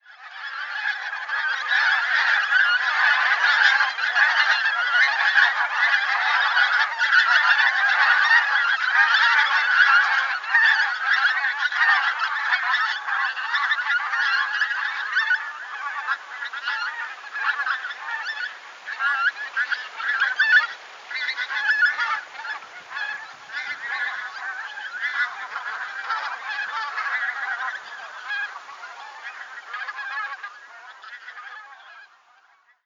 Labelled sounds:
Pink-footed Goose (Anser brachyrhynchus)
- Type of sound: flight call
- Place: Levanger, Nord-Trøndelag, Norway
- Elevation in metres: 60
- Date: 2015-04-25 08:30